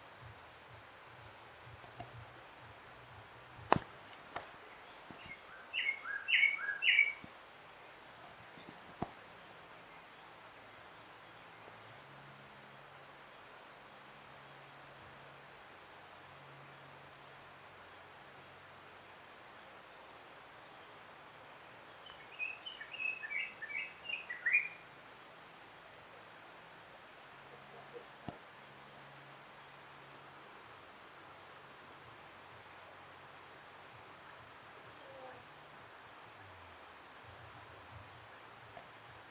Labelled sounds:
Rüppell's Robin-Chat (Cossypha semirufa)
- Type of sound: call